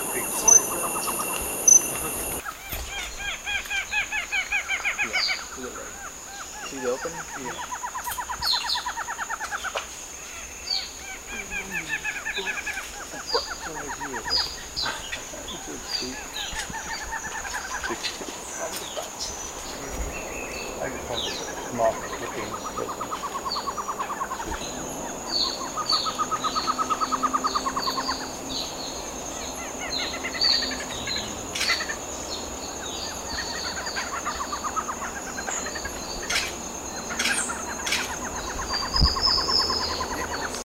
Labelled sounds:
Baird's Trogon (Trogon bairdii)
- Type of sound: call, song
- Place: Carara National Park, Puntarenas Province, Costa Rica
- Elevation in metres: 20
- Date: 2014-01-19 09:30
- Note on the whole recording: A pair following each other around the canopy